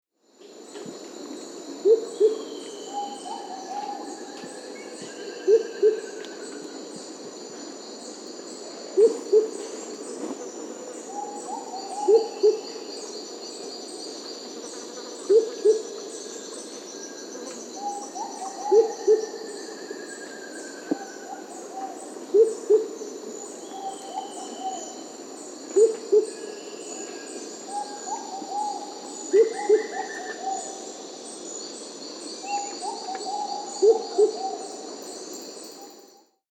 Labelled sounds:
Lesson's Motmot (Momotus lessonii)
- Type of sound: song
- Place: Esquinas lodge, Piedras Blancas NP, Puntarenas, Costa Rica
- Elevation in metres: 100
- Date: 2010-03-21 10:45